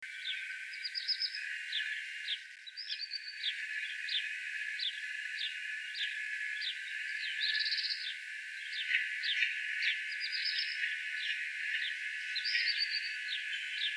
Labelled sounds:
Black Redstart (Phoenicurus ochruros)
- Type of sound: call
- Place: Bobingen / Schwettinger -in Bayern, Germany
- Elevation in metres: 516
- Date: 2019-07-18